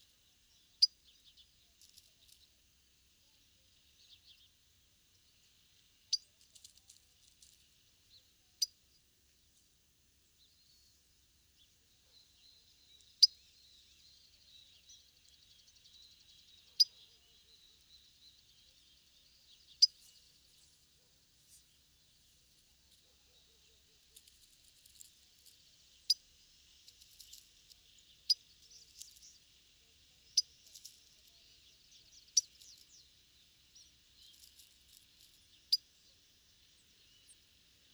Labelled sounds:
Blue Grosbeak (Passerina caerulea)
- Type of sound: call